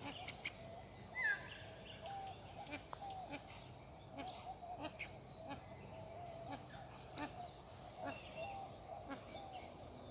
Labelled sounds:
Raja Shelduck (Radjah radjah)